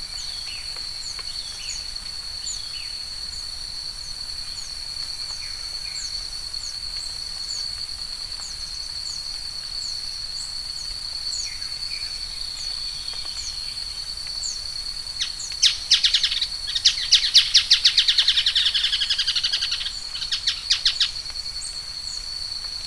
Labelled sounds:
Striated Softtail (Thripophaga macroura)
- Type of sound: duet